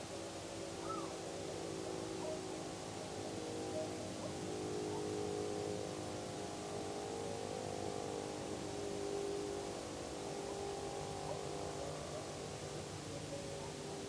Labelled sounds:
Eurasian Bittern (Botaurus stellaris)
- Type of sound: nocturnal flight call
- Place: Province de Boulemane, Fès-Meknès, Morocco
- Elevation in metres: 950
- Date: 2021-10-10 03:20
- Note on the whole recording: Complete sequence, best call on XC679619